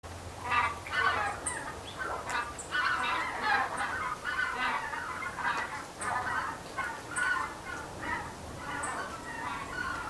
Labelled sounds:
Tundra Bean Goose (Anser serrirostris)
- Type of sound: flight call
- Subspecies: serrirostris
- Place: Khorolskiy rayon, Primorskiy kray, Russian Federation
- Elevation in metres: 100
- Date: 2015-05-03 10:30